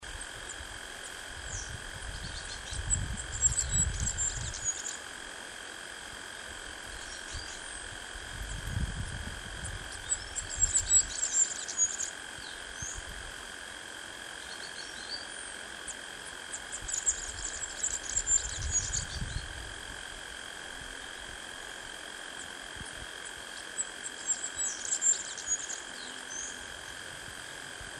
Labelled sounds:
Masked Flowerpiercer (Diglossa cyanea)
- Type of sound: song
- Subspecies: cyanea
- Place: Bosque Protector Cooperativa Jima, Gualaquiza, Morona Santiago, Ecuador
- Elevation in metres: 2700
- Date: 2013-04-16 10:00